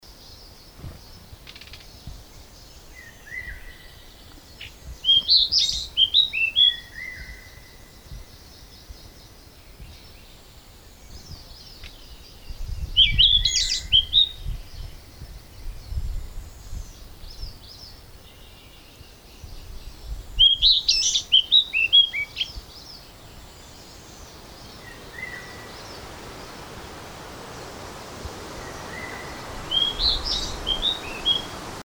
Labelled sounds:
Green-backed Flycatcher (Ficedula elisae)
- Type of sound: call, song
- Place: China Wuling Shan Nature Reserve, Hebei Province, China
- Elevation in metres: 1320
- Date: 2011-05-31 07:14